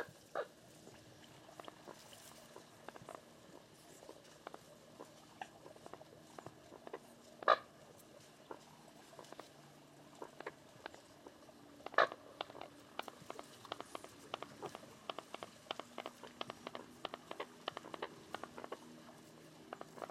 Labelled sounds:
American Coot (Fulica americana)
- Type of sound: call